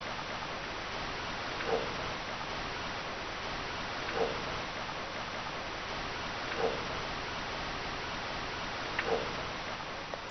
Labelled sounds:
Little Bittern (Ixobrychus minutus)
- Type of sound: call
- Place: Alatyr, Russian Federation
- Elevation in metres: 80
- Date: 2012-08-17 04:30